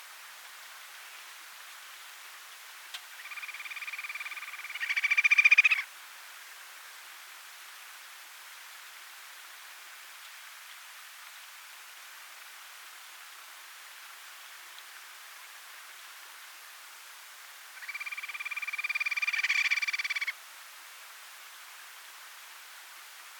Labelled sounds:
Andean Flicker (Colaptes rupicola)
- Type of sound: call
- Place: Charazani (near Estancia Jiskha Khara Kkota), Bautista Saavedra, Departamento de La Paz, Bolivia
- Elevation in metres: 4600
- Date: 2021-12-13 10:12